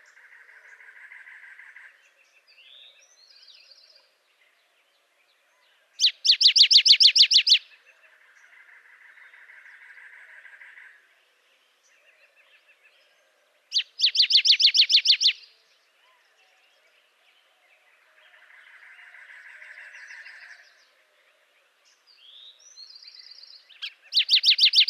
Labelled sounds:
Canyon Towhee (Melozone fusca)
- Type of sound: song